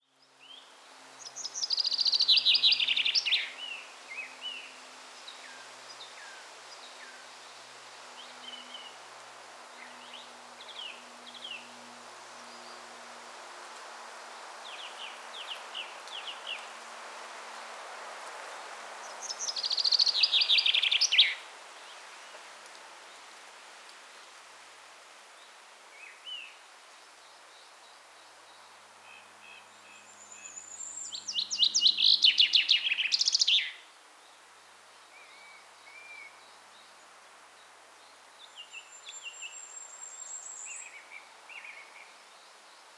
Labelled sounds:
Common Chaffinch (Fringilla coelebs)
- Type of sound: song
- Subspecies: coelebs
- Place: Saint-Agnan-en-Vercors, Drôme, Rhône-Alpes, France
- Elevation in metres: 1500
- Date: 2015-06-19 19:00